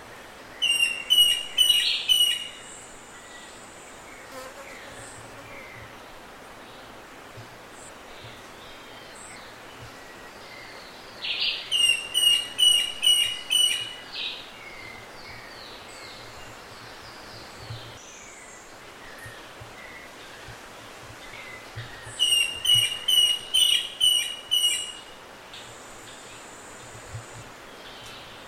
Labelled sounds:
Yellow-browed Woodpecker (Piculus aurulentus)